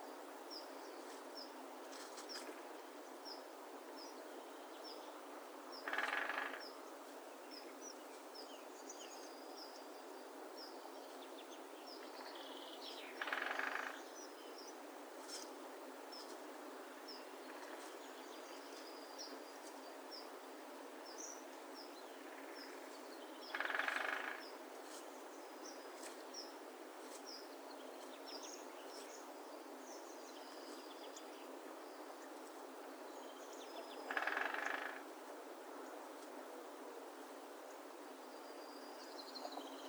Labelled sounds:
Lesser Spotted Woodpecker (Dryobates minor)
- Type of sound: drumming